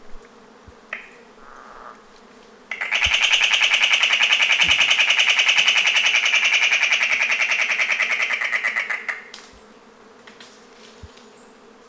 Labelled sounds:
Hispaniolan Lizard Cuckoo (Coccyzus longirostris)
- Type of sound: call, song
- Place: Rabo de Gato, Independencia, Dominican Republic
- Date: 2012-03-18